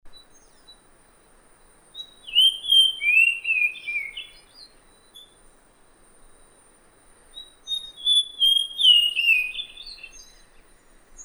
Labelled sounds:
Blue-black Grosbeak (Cyanoloxia cyanoides)
- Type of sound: song
- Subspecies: caerulescens
- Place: Las Heliconias Lodge, Volcan Tenorio, Alajuela, Costa Rica
- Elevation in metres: 550
- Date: 2015-04-03 10:30